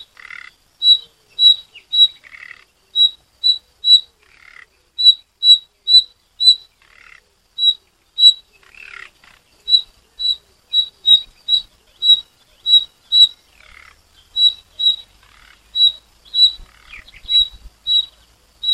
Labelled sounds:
Common Nightingale (Luscinia megarhynchos)
- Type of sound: call